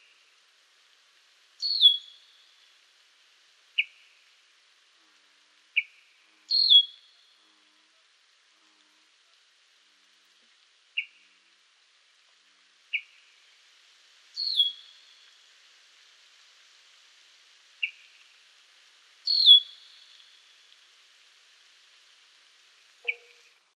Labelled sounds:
Red-winged Blackbird (Agelaius phoeniceus)
- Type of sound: call